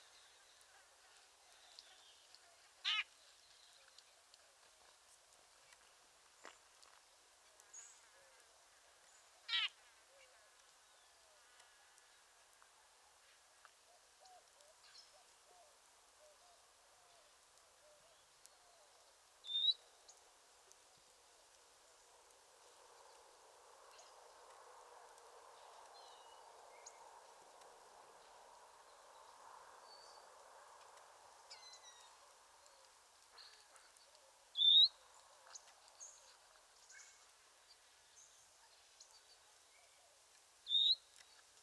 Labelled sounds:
Black-vented Oriole (Icterus wagleri)